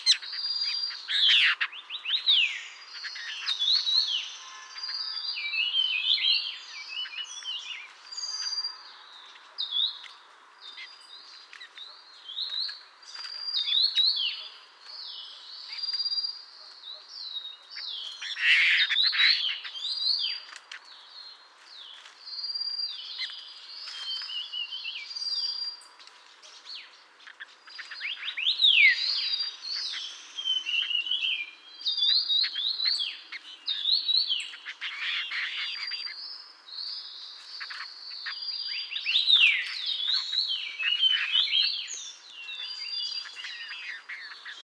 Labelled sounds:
Steere's Liocichla (Liocichla steerii)
- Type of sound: call
- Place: Xiding Eryanping Trail, Fanlu Township, Chiayi County, Taiwan
- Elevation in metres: 1300
- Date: 2018-03-21 9:45
- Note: Around 3m away. A flock with 5+ individuals. Tascam DR100 MKIII + Telinga Stereo MKII + 22" Parabola